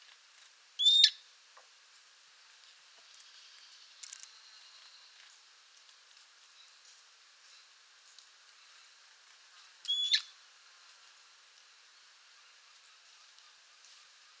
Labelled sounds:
Northern Beardless Tyrannulet (Camptostoma imberbe)
- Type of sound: call, song
- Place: San Bernardino National Wildlife Refuge, Cochise County, Arizona, United States
- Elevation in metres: 1100
- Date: 2022-10-20 10:00
- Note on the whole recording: calls from a late bird, or a rare potential winterer